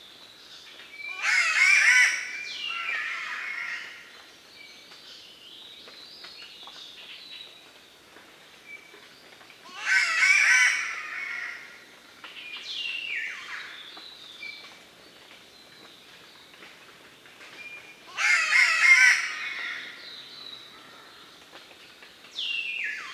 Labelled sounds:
Spotted Catbird (Ailuroedus maculosus)
- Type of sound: song